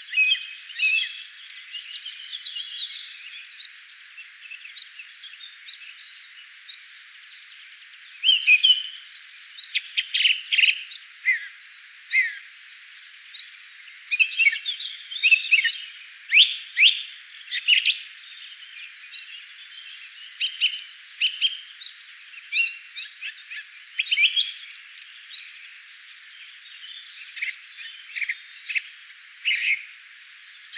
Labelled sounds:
Song Thrush (Turdus philomelos)
- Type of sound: song